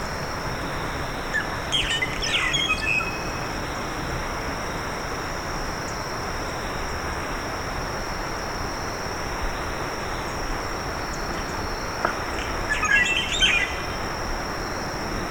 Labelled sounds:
Golden-tufted Mountain Grackle (Macroagelaius imthurni)
- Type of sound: song
- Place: La Escalera, Sierra de Lema, Bolívar, Venezuela
- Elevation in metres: 1300
- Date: 1994-07-10
- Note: One of a pair perched high in a tree